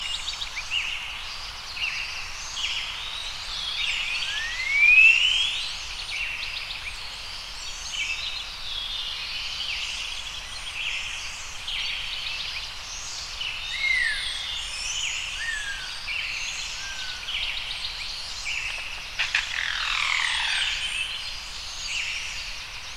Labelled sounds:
Highland Guan (Penelopina nigra)
- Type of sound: song
- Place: Lagos de Montebello, Chiapas, Mexico
- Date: 2003-04-12 06:30
- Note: ID certainty 100%. (Archiv. tape 164 side B track 12 seq. C)